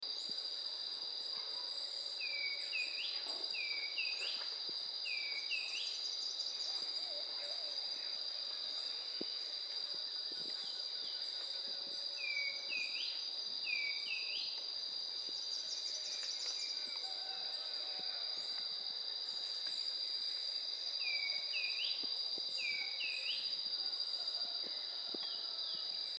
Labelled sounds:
Black-and-white Becard (Pachyramphus albogriseus)
- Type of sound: song
- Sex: male
- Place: Within hour walk, down Plataforma, San Martin, Peru
- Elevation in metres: 1500
- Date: 2013-09-22 06:03
- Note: Intervals shortened: 1 -> 2 was 18 secs, call 2 -> was 11 secs. High-pass <300Hz, volume up